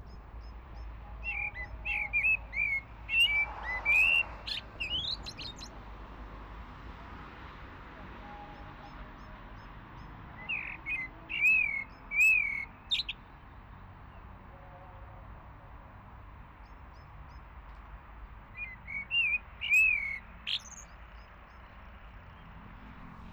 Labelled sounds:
Common Blackbird (Turdus merula)
- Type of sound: song
- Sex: male
- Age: adult
- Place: Inezgane, Oued Souss, Morocco
- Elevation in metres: 10
- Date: 2024-03-03 07:00
- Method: in the hand